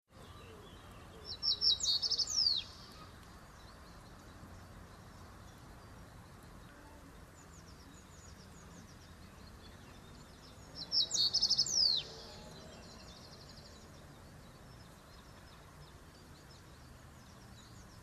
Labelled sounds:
Common Reed Bunting (Emberiza schoeniclus)
- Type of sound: song
- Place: Genneper Parken, Eindhoven, Noord-Brabant, Netherlands
- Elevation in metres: 20
- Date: 2019-04-21 09:44